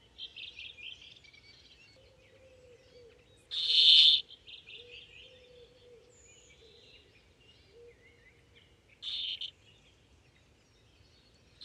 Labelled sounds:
Brambling (Fringilla montifringilla)